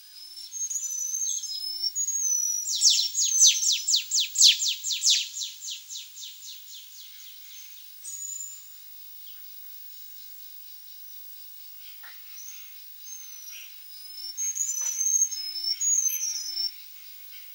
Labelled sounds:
Rufous-browed Flycatcher (Anthipes solitaris)
- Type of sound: song